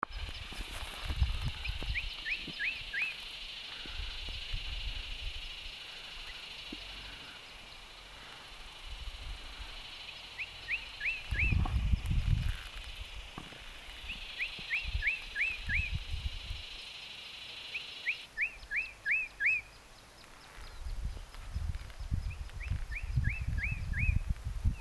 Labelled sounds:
Olive Bushshrike (Chlorophoneus olivaceus)
- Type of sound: call
- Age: adult
- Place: Hwiti Mountain, Haernertsburg, Limpopo, South Africa
- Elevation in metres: 1800
- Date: 2022-11-16 12:30